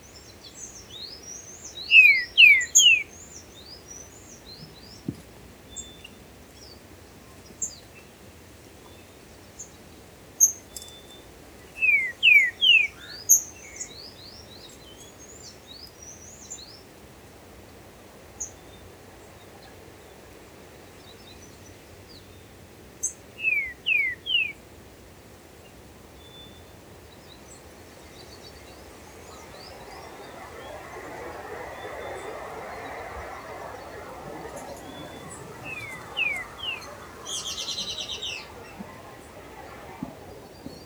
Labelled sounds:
Green-winged Saltator (Saltator similis)
- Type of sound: song
- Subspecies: similis
- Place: Sítio Cachoeira, Carrancas, State of Minas Gerais, Brazil
- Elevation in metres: 1100
- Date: 2022-09-05 07:00